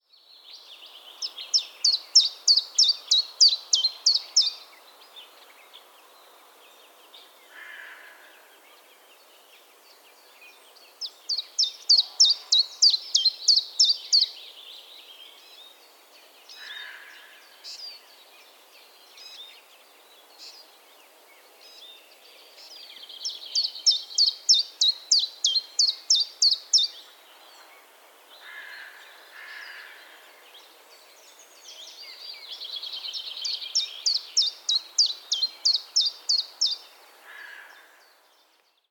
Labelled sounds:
Common Chiffchaff (Phylloscopus collybita)
- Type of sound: song
- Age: adult
- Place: Ylöjärvi (near Ylinen), Tampere, Pirkanmaa, Finland
- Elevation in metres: 120
- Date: 2020-05-05 07:00